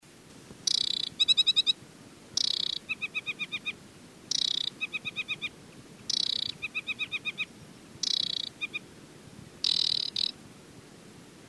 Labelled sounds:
Aquatic Warbler (Acrocephalus paludicola)
- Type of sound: song
- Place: Budy, Poland
- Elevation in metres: 105
- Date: 1988-06-29
- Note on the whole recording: Individual 9. Ref. tape B 197-200,-211,-233